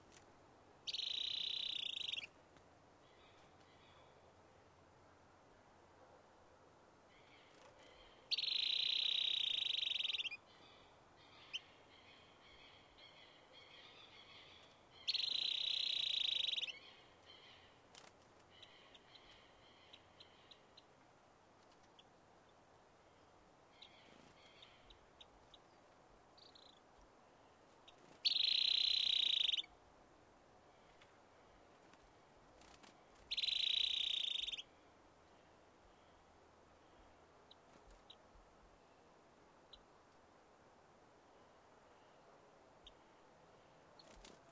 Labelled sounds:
Tufted Tit-Tyrant (Anairetes parulus)
- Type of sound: song
- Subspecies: parulus
- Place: El Bolsón, Bariloche, Río Negro, Argentina
- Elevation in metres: 300
- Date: 2017-11-04 16:00
- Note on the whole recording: Two birds foraging in a bush